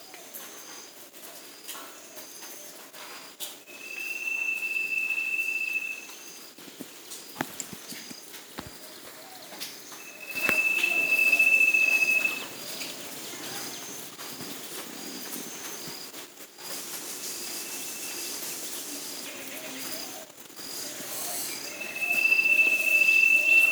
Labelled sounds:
Common Iora (Aegithina tiphia)
- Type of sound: call
- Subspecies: tiphia
- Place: Near Gir Forest NP, Gujarat, India
- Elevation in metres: 360
- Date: 2018-09-02 08:00
- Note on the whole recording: mango groves: raining